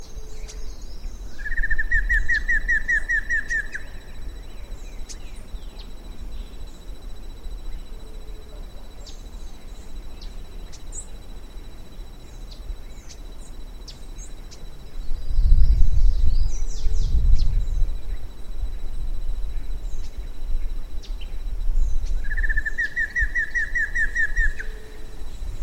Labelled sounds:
Giant Antshrike (Batara cinerea)
- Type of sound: song
- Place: Estação Ecológica Mata Preta, Abelardo Luz, Santa Catarina, Brazil
- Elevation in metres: 950
- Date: 2014-03-28 09:00